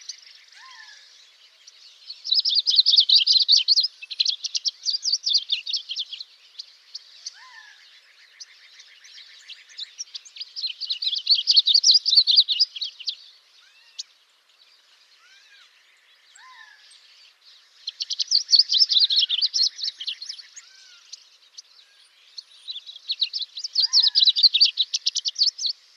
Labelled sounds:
Audubon's Warbler (Setophaga auduboni)